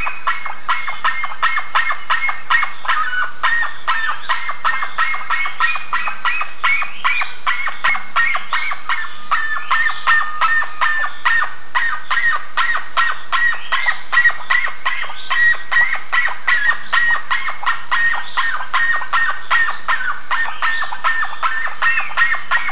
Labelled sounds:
Cauca Guan (Penelope perspicax)
- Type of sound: alarm call